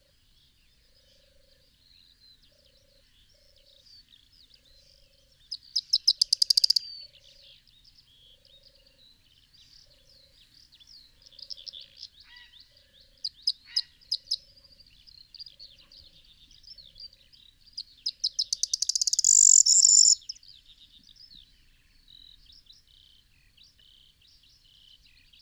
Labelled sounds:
Corn Bunting (Emberiza calandra)
- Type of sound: song